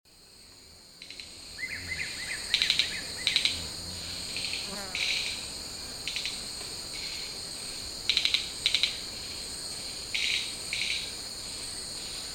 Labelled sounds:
Lawrence's Thrush (Turdus lawrencii)
- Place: PNN Chiribiquete, cunaré- Amú, Colombia
- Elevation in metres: 350
- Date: 2001-01-02